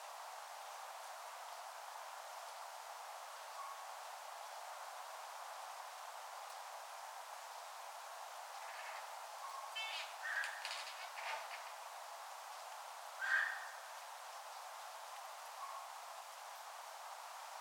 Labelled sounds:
Black-crowned Night Heron (Nycticorax nycticorax)
- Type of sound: flight call